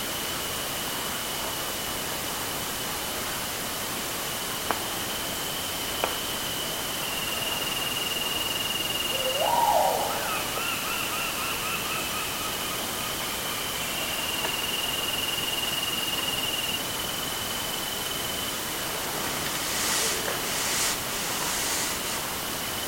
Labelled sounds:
African Wood Owl (Strix woodfordii)
- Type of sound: call